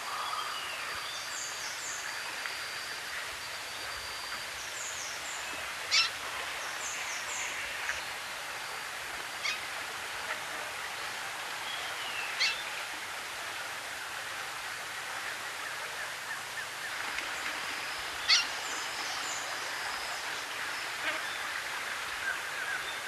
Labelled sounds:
Crimson-fronted Cardinal (Paroaria baeri)
- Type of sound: call